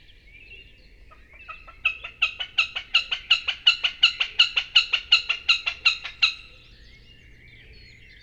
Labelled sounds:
Common Snipe (Gallinago gallinago)
- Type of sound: call
- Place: Örsbol, Rimbo, Uppland, Sweden
- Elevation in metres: 40
- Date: 2023-04-15 20:28
- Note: SNR 58dB(ISO/ITU) Obs på Artportalen